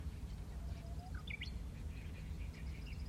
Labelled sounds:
Manchurian Bush Warbler (Horornis canturians)
- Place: Taizhou Shi, Zhejiang Sheng, China
- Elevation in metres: 10
- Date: 2021-05-25 15:00